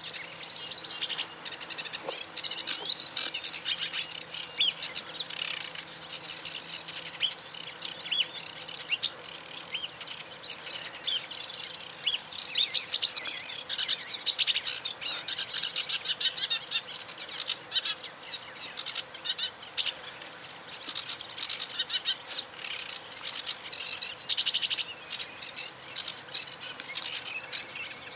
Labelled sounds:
Sedge Warbler (Acrocephalus schoenobaenus)
- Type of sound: song